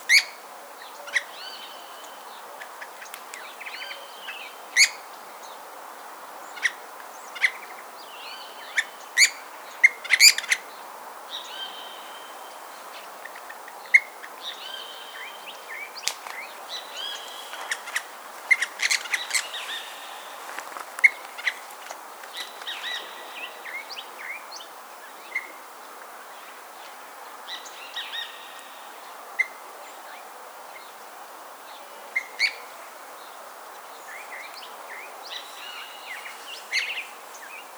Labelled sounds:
Nutting's Flycatcher (Myiarchus nuttingi)
- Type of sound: call